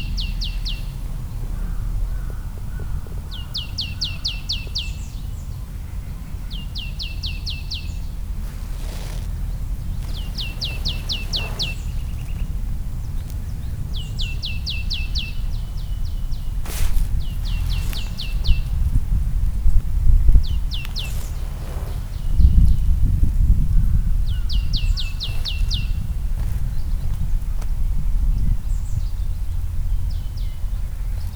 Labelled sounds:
Marsh Tit (Poecile palustris)
- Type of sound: song